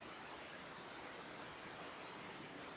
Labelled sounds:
Pin-tailed Manakin (Ilicura militaris)
- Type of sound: song
- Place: Caraguatatuba, Caraguatatuba, São Paulo, Brazil
- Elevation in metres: 190
- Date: 2015-03-03 06:30